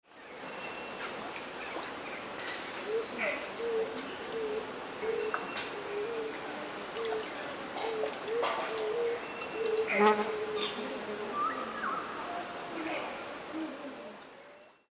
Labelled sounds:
Black-billed Coucal (Centropus bernsteini)
- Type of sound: song
- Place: Iniok, East Sepik Province, Papua New Guinea
- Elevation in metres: 45
- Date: 2010-06-15 17:30